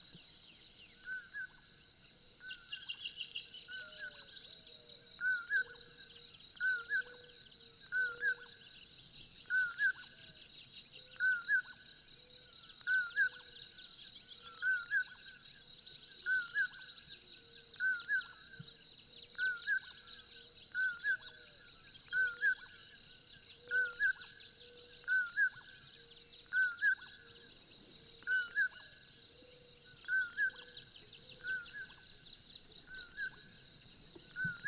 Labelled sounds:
Common Poorwill (Phalaenoptilus nuttallii)